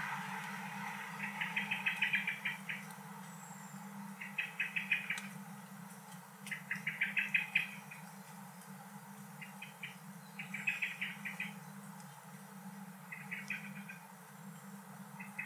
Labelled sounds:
Common Blackbird (Turdus merula)
- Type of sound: call